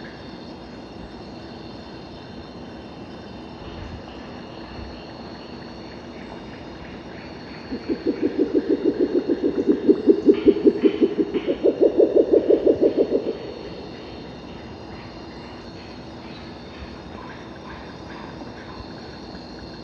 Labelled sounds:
Spectacled Owl (Pulsatrix perspicillata)
- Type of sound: song